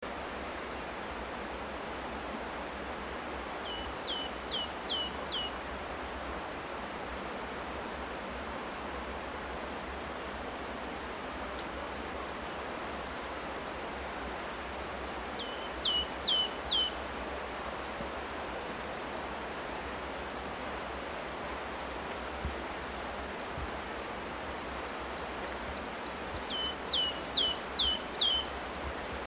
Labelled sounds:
Willow Tit (Poecile montanus)
- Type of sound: song
- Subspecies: songarus
- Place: Below Bolshoye Almatinskoye Ozero, Ile Alatau State National Park, Kazakhstan
- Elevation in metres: 2000
- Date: 2007-05-13 10:00
- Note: Songar Tit